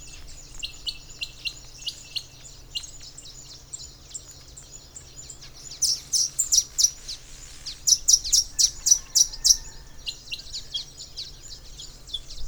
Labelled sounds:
Golden-backed Bishop (Euplectes aureus)
- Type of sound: song